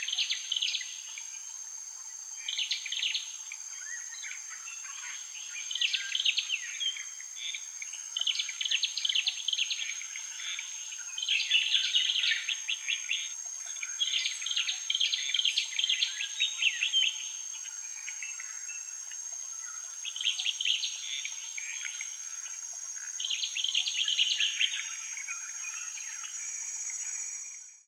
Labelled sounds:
Mountain Masked Apalis (Apalis personata)
- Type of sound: song